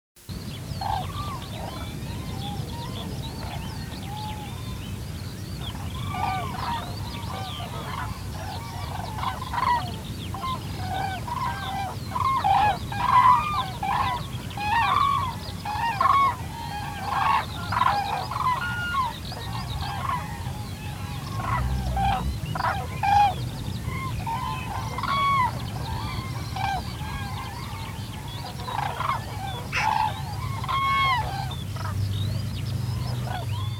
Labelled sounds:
Common Crane (Grus grus)
- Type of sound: call
- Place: Yngsjoe Kapel, Sweden
- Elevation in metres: 4
- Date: 2010-03-28 13:00